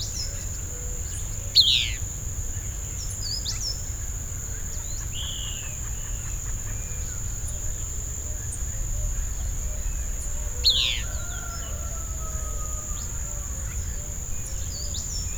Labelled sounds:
Lesser Elaenia (Elaenia chiriquensis)
- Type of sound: song